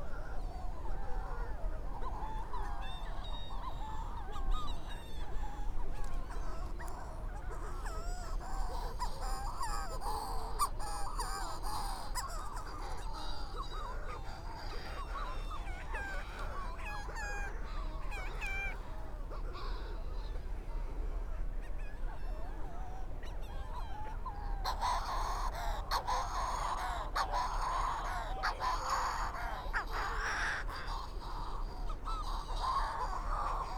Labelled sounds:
Manx Shearwater (Puffinus puffinus)
- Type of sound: call